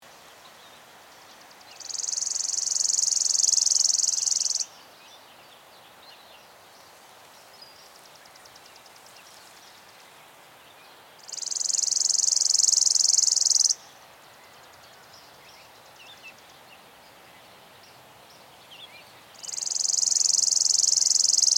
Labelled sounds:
Chipping Sparrow (Spizella passerina)
- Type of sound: song
- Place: Powderhorn Park, Minneapolis, Hennepin, Minnesota, United States
- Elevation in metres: 260
- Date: 2013-04-26 06:34
- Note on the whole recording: Individual #1 recorded today. Singing from a Douglas Fir in urban park around dawn. Filtered low frequencies for urban noise. Recorded with internal mic of Olympus LS-10S